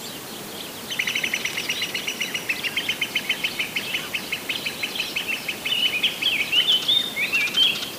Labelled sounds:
Iberian Green Woodpecker (Picus sharpei)
- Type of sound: call
- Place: Hoya de Huesca/Plana de Uesca (near Agüero), Huesca, Aragón, Spain
- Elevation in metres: 650
- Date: 2020-07-10 07:30